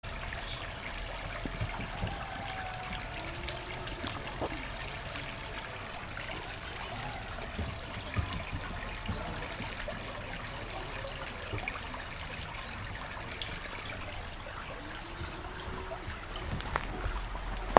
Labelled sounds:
Eurasian Blue Tit (Cyanistes caeruleus)
- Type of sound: call
- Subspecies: satunini
- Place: Abchasia, Pizunda, Georgia
- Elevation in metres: 80
- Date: 2014-08-23 07:30